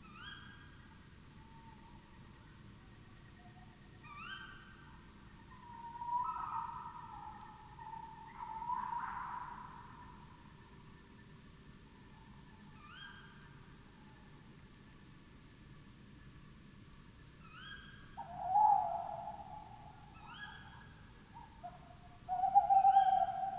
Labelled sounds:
Tawny Owl (Strix aluco)
- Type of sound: call